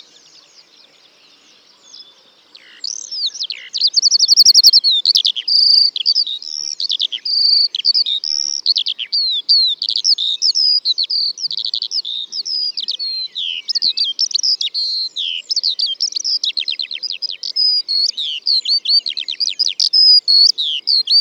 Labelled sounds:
Eurasian Skylark (Alauda arvensis)
- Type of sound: song